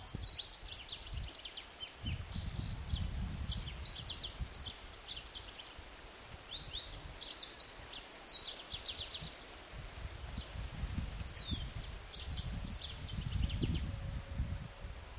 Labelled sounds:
Yellow-fronted Canary (Crithagra mozambica)
- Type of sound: song
- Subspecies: caniceps
- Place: Parc National de la Comoé, near Kafolo., Ivory Coast
- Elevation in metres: 220
- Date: 2016-05-01 17:30